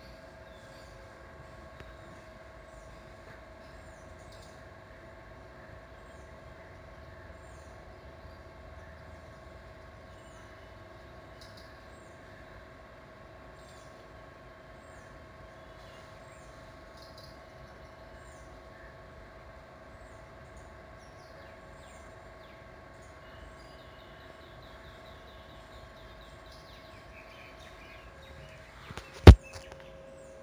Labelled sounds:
Tickell's Blue Flycatcher (Cyornis tickelliae)
- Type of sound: call